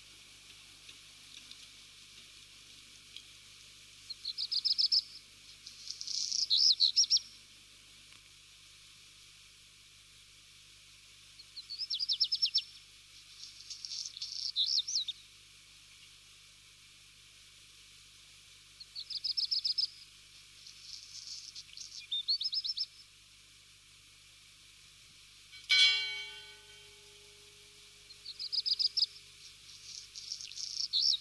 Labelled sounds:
Black Redstart (Phoenicurus ochruros)
- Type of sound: song